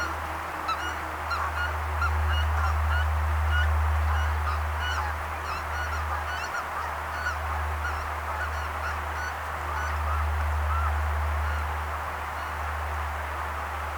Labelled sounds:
Lesser White-fronted Goose (Anser erythropus)